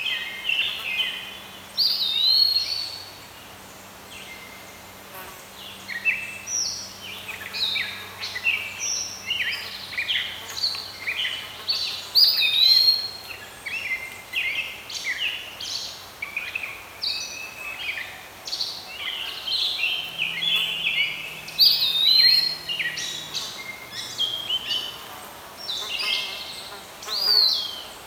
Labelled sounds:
Eastern Wood Pewee (Contopus virens)
- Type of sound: song